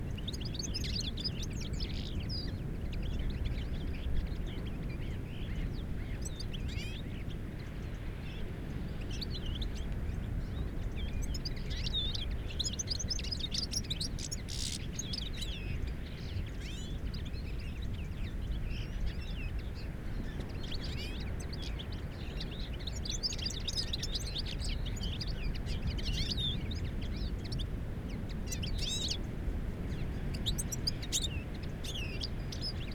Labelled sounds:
European Goldfinch (Carduelis carduelis)
- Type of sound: call, flight call
- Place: Amble, Northumberland, England, United Kingdom
- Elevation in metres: 0
- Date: 2017-09-26 09:17
- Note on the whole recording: Goldfinch calls ... not filtered ... parabolic ... background noise ... goldfinch flock